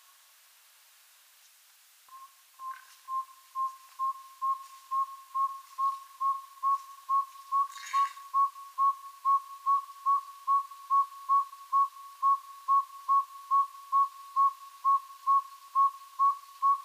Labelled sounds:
Northern Saw-whet Owl (Aegolius acadicus)